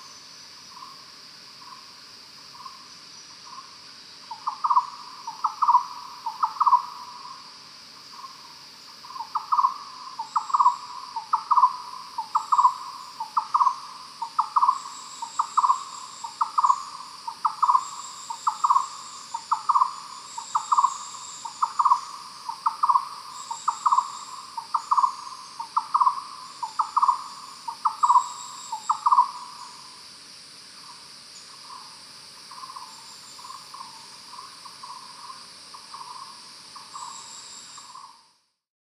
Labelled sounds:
Black-browed Barbet (Psilopogon oorti)
- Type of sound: song